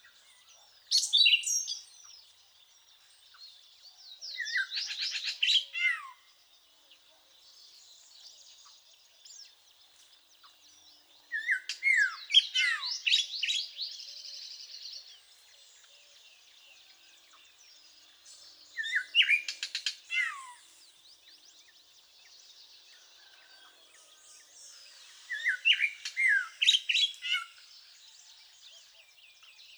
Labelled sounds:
Blue Mockingbird (Melanotis caerulescens)
- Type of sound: song